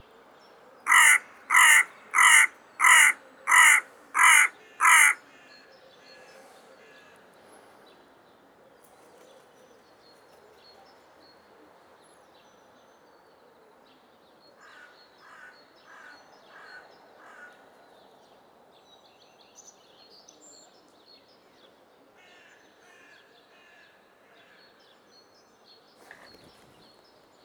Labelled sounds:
Hooded Crow (Corvus cornix)
- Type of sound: call
- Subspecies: cornix
- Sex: male
- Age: adult
- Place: Berlin-Kreuzberg, Mariannenplatz, Germany
- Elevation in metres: 40
- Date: 2024-04-09 06:17
- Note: Hooded crow (Corvus cornix): A male Hooded crow ("Ryan") calls. Urban park enviroment with maple, poplar, basswood and plane trees, and also some bushes and lawns. Zoom H1essential; Gain: 20 dB; NR: -12 dB; HPF: Yes; LPF: No; SNR-Quality: A (54 dB ISO /ITU). Weather: 14° C, windstill, hazy sky